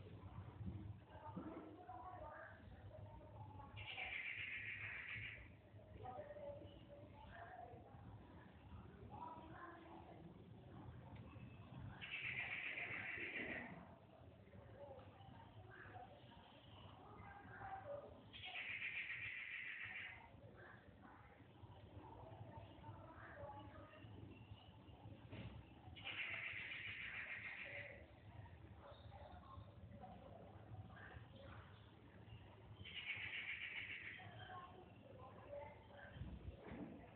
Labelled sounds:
Rufous Treepie (Dendrocitta vagabunda)
- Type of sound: call